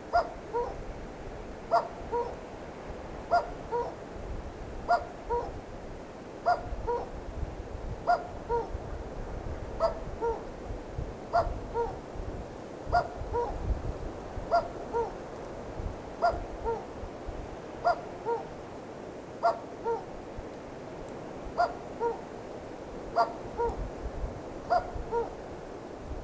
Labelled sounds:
Common Cuckoo (Cuculus canorus)
- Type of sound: song